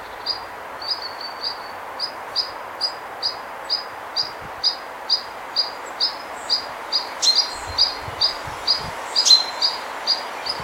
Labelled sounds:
European Pied Flycatcher (Ficedula hypoleuca)
- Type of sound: call